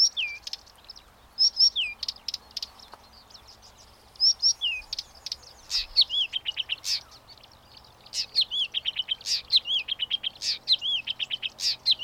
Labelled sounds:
Blyth's Reed Warbler (Acrocephalus dumetorum)
- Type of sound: song